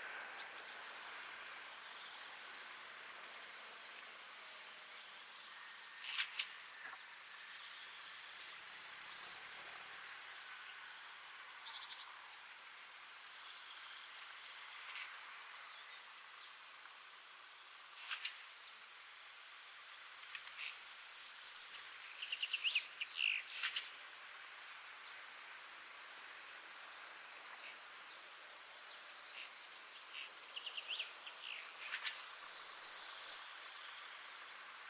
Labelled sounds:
Yellowhammer (Emberiza citrinella)
- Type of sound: song